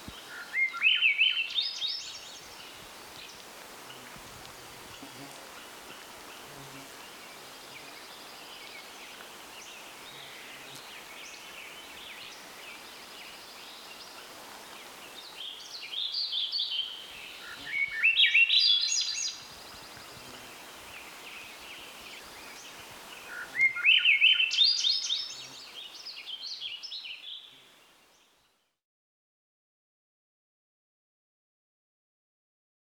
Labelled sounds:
Swainson's Thrush (Catharus ustulatus)
- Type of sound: song